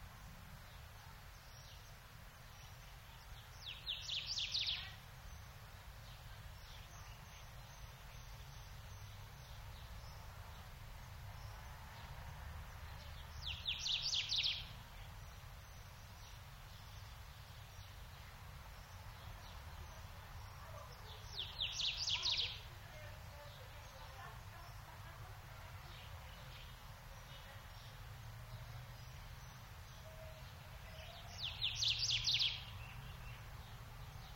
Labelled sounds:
House Bunting (Emberiza sahari)
- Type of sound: song